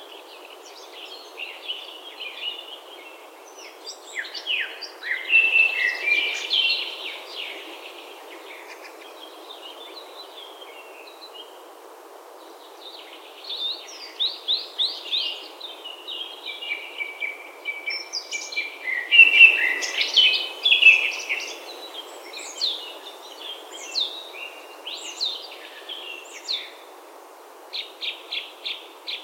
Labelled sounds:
Song Thrush (Turdus philomelos)
- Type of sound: song